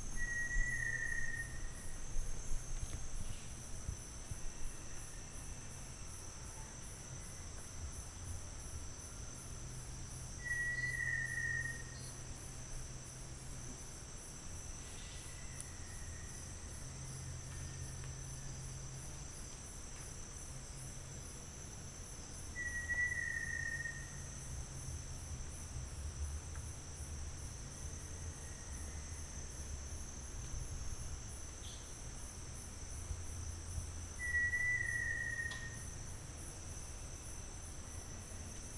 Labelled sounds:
Little Tinamou (Crypturellus soui)
- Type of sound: song